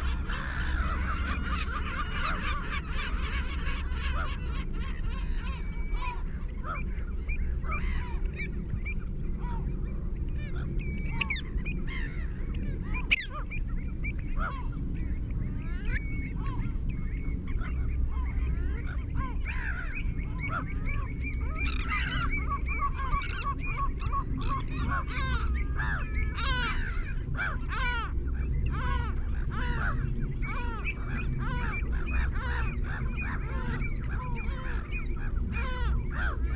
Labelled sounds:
Black-headed Gull (Chroicocephalus ridibundus)
- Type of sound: call